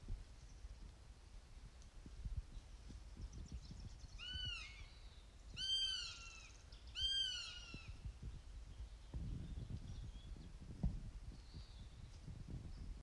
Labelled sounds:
Northern Goshawk (Accipiter gentilis)
- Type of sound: call
- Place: Miller Canyon, Cochise County, Arizona, United States
- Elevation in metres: 1800
- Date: 2018-08-13 09:30